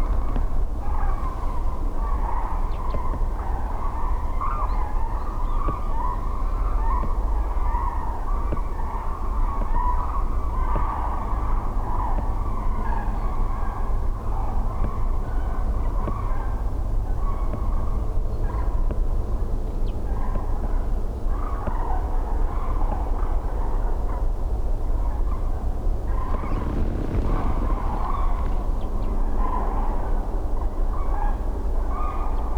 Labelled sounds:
Common Crane (Grus grus)
- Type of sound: flight call
- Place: GOUVY Rue du Centre (near Gouvy), Luxembourg, Région Wallonne, Belgium
- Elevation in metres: 440
- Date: 2023-02-15 13:00